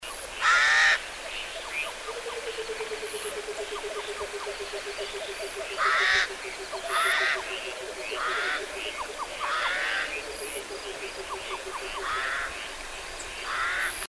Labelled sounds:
Pied Crow (Corvus albus)
- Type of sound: call
- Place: Isalo National Park, Isalo, Madagascar
- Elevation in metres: 800
- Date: 2013-11-09 07:00